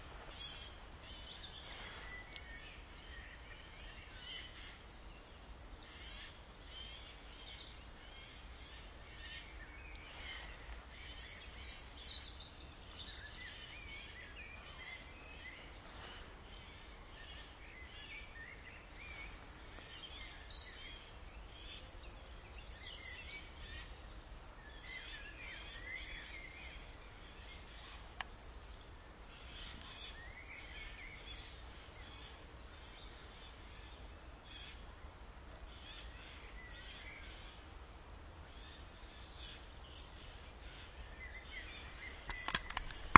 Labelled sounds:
Eurasian Jay (Garrulus glandarius)
- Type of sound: alarm call, call
- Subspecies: glandarius
- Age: adult
- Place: Gmina Kęty (near Kobiernice), Powiat bielski, Śląskie, Poland
- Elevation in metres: 280
- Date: 2021-05-01 18:45